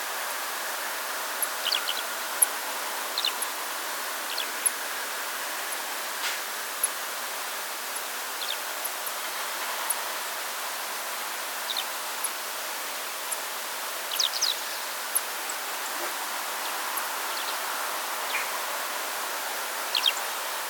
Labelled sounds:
Eurasian Skylark (Alauda arvensis)
- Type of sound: nocturnal flight call